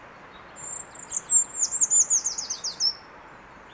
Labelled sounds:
Eurasian Treecreeper (Certhia familiaris)
- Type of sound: song
- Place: Dessau-Roßlau, Sachsen-Anhalt, Germany
- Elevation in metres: 60
- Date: 2018-02-10 11:00